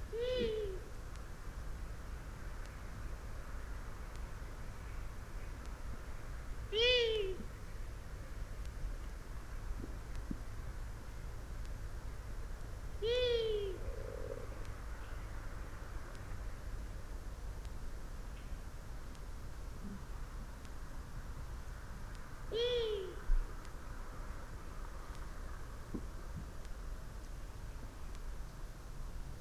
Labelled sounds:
Long-eared Owl (Asio otus)
- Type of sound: call